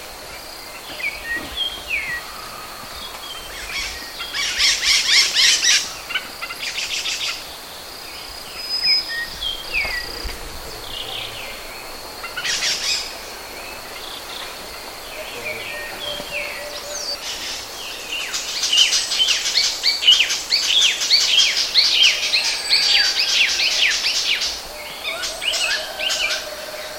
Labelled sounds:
Philippine Bulbul (Hypsipetes philippinus)
- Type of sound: call, song
- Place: Mount Kitanglad, Mindanao, Philippines
- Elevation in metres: 2500
- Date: 2015-01-21 15:30